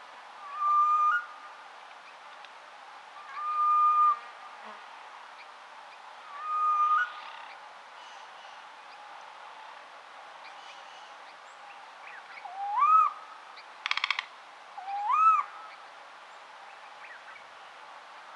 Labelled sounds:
Grey-headed Bushshrike (Malaconotus blanchoti)